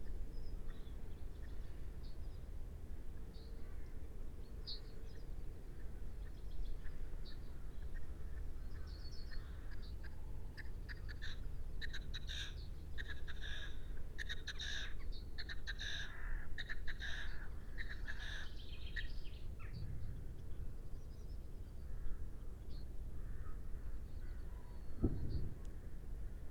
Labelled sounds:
Red-legged Partridge (Alectoris rufa)